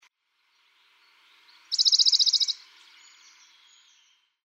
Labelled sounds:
Western Bonelli's Warbler (Phylloscopus bonelli)
- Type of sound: song
- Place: Seinsalm, Mittenwald, Upper Bavaria, Bavaria, Germany
- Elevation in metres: 900
- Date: 2013-05-02 06:43
- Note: Western Bonelli's Warbler singing in top strata of a cluster of trees surrounded by meadows. Small river close by. Calm weather and overcast skies. Recording Equipment: Telinga Pro 7 Stereo Dat Mic, Sounddevices 702